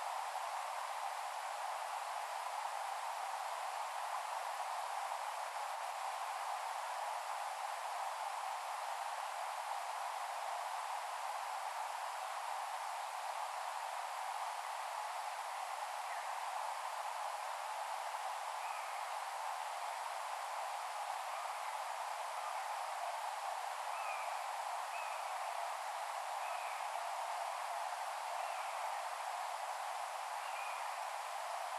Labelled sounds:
Common Buzzard (Buteo buteo)